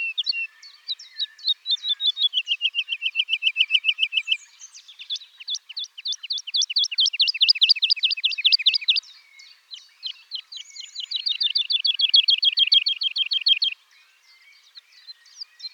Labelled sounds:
Woodlark (Lullula arborea)
- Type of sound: song